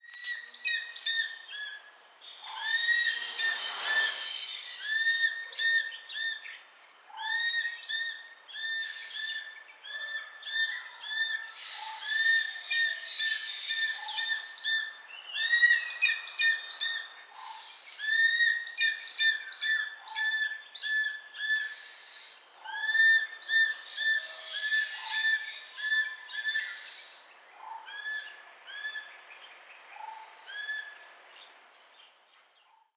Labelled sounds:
Changeable Hawk-Eagle (Nisaetus cirrhatus)
- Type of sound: call
- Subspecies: limnaeetus
- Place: BirdLife International (Asia) Office, Singapore
- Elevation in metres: 10
- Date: 2022-09-08 15:00